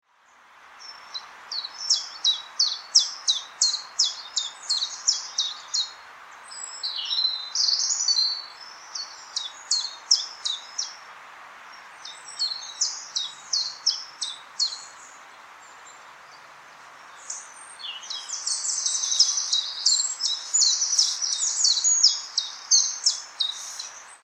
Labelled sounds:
Common Chiffchaff (Phylloscopus collybita)
- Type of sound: song
- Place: Imediações do Quartel Militar de Braga (near Braga), Braga, Portugal
- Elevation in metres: 190
- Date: 2024-02-02 08:59